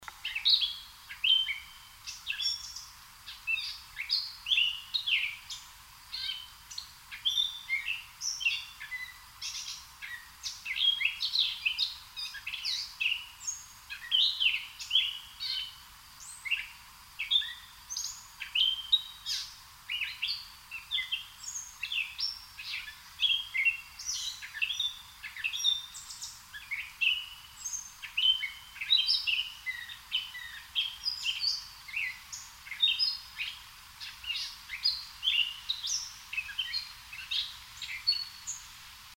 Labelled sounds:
Grey Catbird (Dumetella carolinensis)
- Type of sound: song
- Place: Stony Creek Metropark, Macomb County, Michigan, United States
- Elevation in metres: 240
- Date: 2015-06-12 09:00